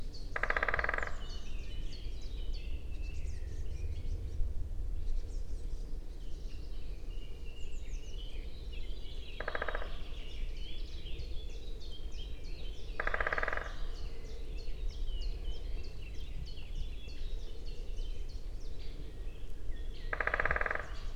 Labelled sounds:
Great Spotted Woodpecker (Dendrocopos major)
- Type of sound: alarm call, call, drumming
- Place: Region Hannover (near Seelze), Niedersachsen, Germany
- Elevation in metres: 60
- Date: 2021-04-26 11:39